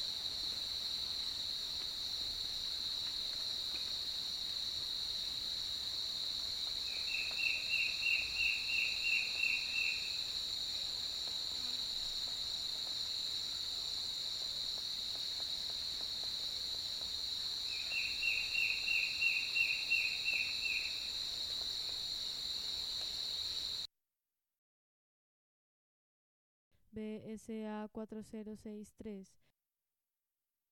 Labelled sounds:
Black-headed Antbird (Percnostola rufifrons)